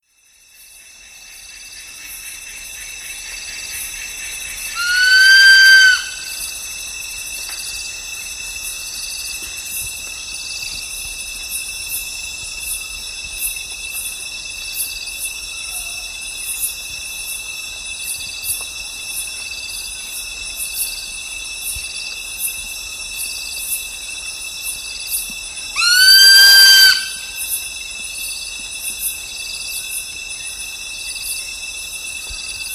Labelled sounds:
Buffy Fish Owl (Ketupa ketupu)
- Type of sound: song
- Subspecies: ketupu
- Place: Ulu Muda, Malaysia
- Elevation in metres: 120
- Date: 2017-08-28 06:00